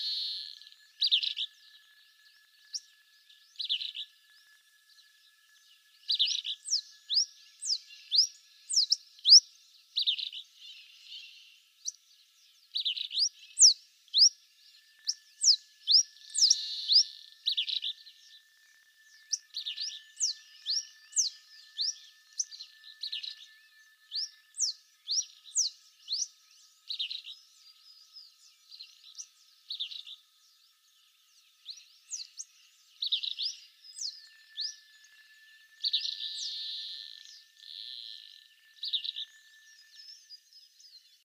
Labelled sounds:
Blue-and-yellow Tanager (Rauenia bonariensis)
- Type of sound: dawn song